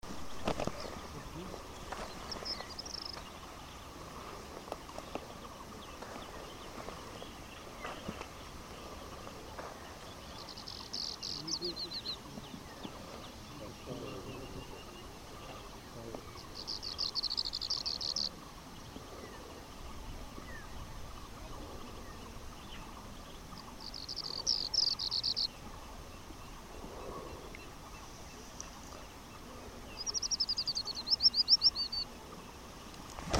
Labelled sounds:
Sand Lark (Alaudala raytal)
- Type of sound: song
- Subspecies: raytal
- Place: Nameri NP, India
- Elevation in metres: 190
- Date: 2016-04-27 07:00
- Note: Singing from flood debris tree trunk on sand bar, a very pale form with no streaks below